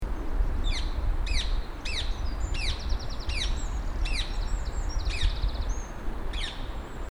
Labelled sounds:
Rose-ringed Parakeet (Psittacula krameri)
- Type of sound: call
- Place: Great Britain (near Nottingham), Nottinghamshire, England, United Kingdom
- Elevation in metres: 40
- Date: 2020-03-13 12:00
- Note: Calls from one of four birds present